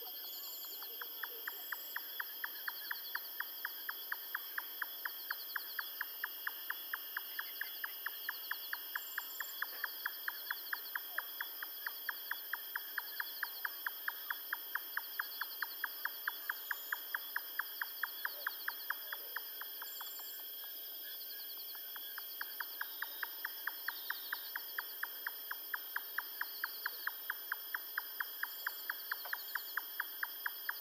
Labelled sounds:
Swamp Nightjar (Caprimulgus natalensis)
- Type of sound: song
- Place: Mwinilunga, Northwestern Province, Zambia
- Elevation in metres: 1400
- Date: 2019-10-06 19:30